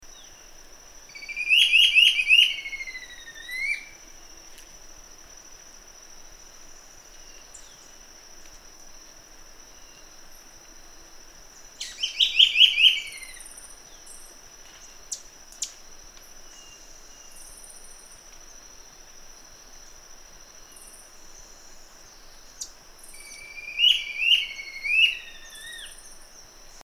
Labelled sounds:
Brown-billed Scythebill (Campylorhamphus pusillus)
- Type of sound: song
- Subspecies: pusillus
- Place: Santa Cecilia track, above Paquisha, Zamora-Chinchipe, Ecuador
- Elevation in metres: 1530
- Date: 2011-08-08 15:00